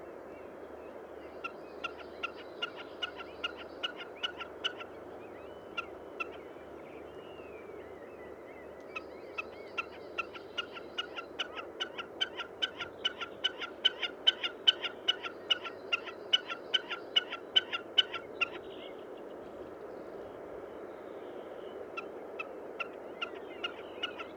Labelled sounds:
Common Snipe (Gallinago gallinago)